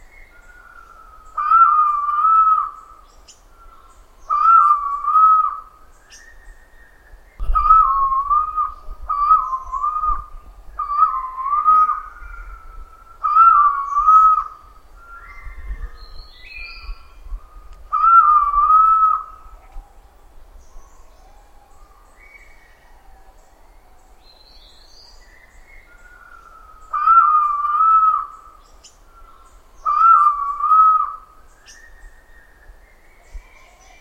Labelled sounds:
Sumatran Ground Cuckoo (Carpococcyx viridis)
- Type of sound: call
- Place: Balik Bukit, Lampung Barat, Lampung, Indonesia
- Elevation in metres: 950
- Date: 2013-02-07 07:30
- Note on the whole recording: Location given edge of forest patch south of Liwa, not precise location